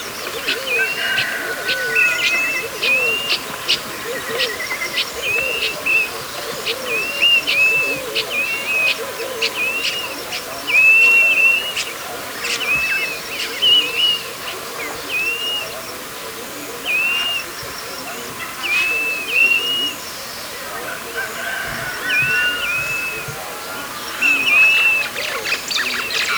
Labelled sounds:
Blue-naped Mousebird (Urocolius macrourus)
- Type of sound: song
- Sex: female, male
- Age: adult
- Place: West Kanyada (near Rodi Kopany), Asego, Homa Bay County, Kenya
- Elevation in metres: 1400
- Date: 2023-06-04 07:00